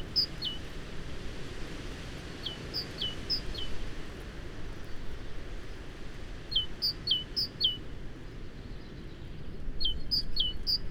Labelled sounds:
Great Tit (Parus major)
- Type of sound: song